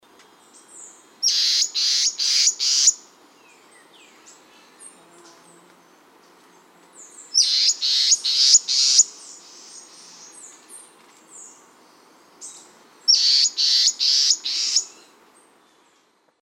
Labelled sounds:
Rufous-tailed Antbird (Drymophila genei)
- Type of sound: song
- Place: Itatiaia National Park. Agulhas Negras road, Brazil
- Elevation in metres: 1750
- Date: 2001-03-17 09:10
- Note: High altitude montane forest. Two birds, one on either side of road